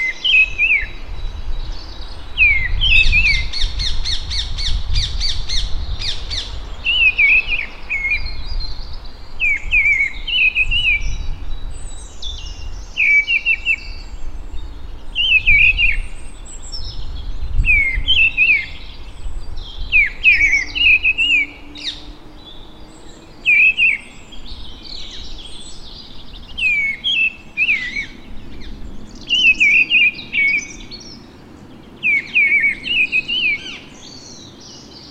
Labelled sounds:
Mistle Thrush (Turdus viscivorus)
- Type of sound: song